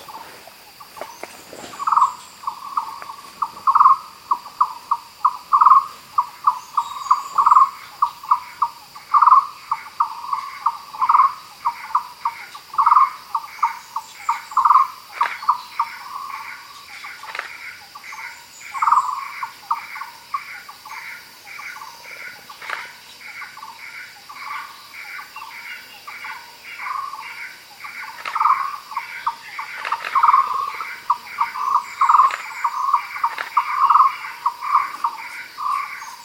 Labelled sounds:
Yellow-crowned Barbet (Psilopogon henricii)
- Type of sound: song